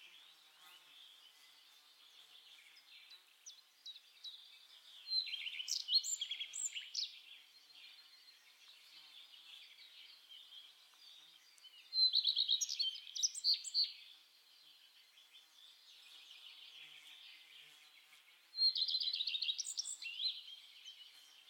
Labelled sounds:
Common Redstart (Phoenicurus phoenicurus)
- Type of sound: song